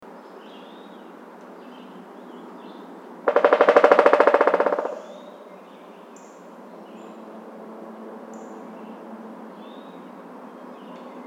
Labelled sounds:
Pileated Woodpecker (Dryocopus pileatus)
- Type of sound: drumming
- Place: Ganges Township (near Fennville), Allegan County, Michigan, United States
- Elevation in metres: 200
- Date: 2018-07-11 20:49
- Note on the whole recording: A total of seven drummings spread out over the entire six minute recording